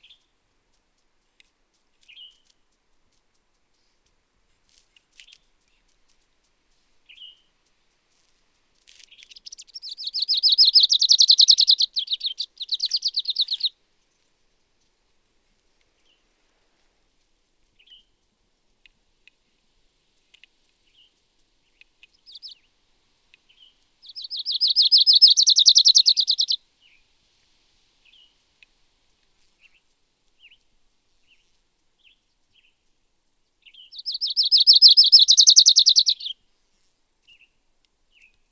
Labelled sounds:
Grace's Warbler (Setophaga graciae)
- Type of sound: song